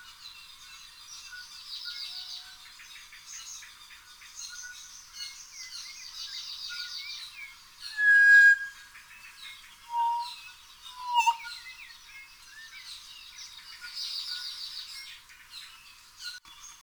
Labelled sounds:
North Island Kokako (Callaeas wilsoni)
- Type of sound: Song